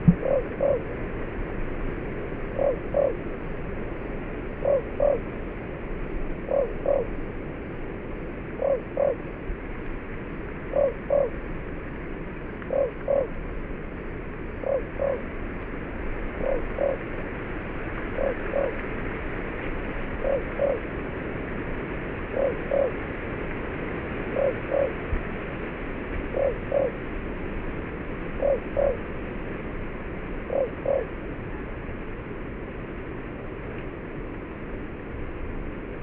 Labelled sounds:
Tanimbar Boobook (Ninox forbesi)
- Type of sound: song
- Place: Tanimbar, nr Kormomolin, Yamdena Island, Maluku, Indonesia
- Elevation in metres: 90
- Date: 2017-08-11 04:30